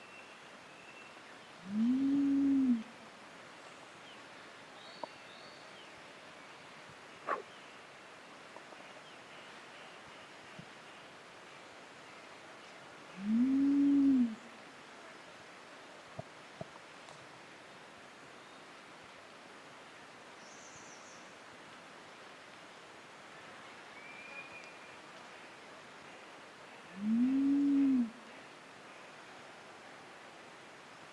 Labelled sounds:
Green Imperial Pigeon (Ducula aenea)
- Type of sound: call